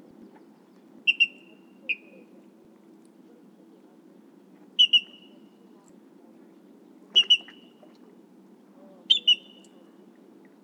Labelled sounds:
Virginia Rail (Rallus limicola)
- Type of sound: song